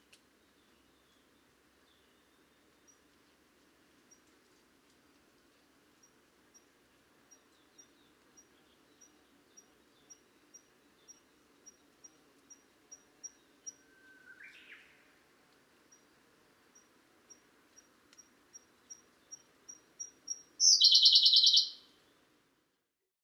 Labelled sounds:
Siberian Blue Robin (Larvivora cyane)
- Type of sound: song